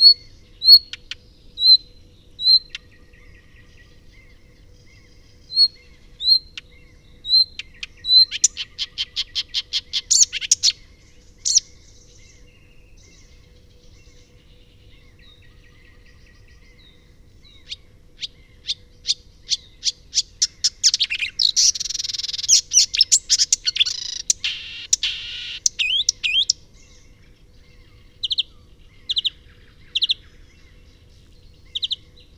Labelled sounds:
Marsh Warbler (Acrocephalus palustris)
- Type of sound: song